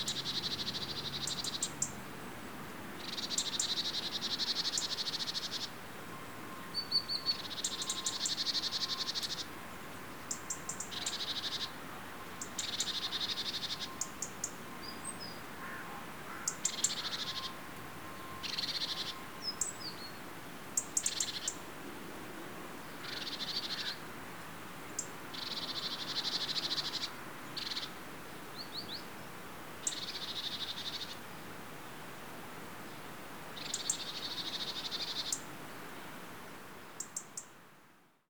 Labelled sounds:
Marsh Tit (Poecile palustris)